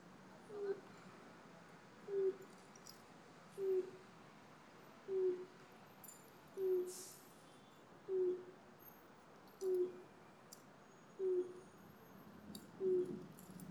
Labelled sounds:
Malayan Night Heron (Gorsachius melanolophus)
- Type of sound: song
- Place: Taiwan (near Taoyuan), Taoyuan City, Taiwan
- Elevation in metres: 100
- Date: 2014-04-15 18:42